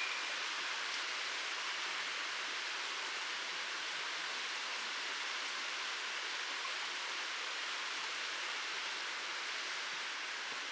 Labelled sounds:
Eared Quetzal (Euptilotis neoxenus)
- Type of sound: song